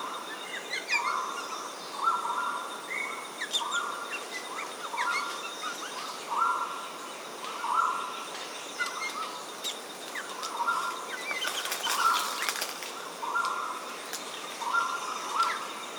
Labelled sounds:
White-cheeked Laughingthrush (Pterorhinus vassali)
- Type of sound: call